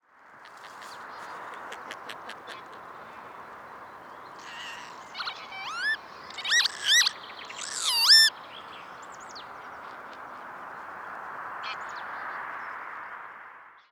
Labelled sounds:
Northern Lapwing (Vanellus vanellus)
- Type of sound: call, flight call
- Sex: male
- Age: adult
- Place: Fysingen, Sigtuna Municipality, Stockholms län, Sweden
- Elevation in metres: 0
- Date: 2023-05-21 11:00
- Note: Male over breeding territory